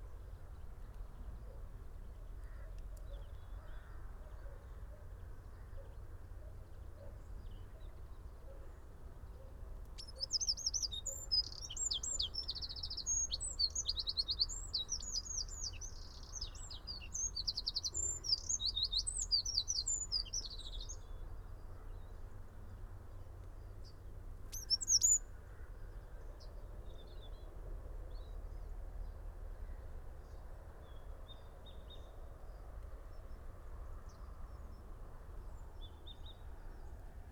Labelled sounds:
Eurasian Wren (Troglodytes troglodytes)
- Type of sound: song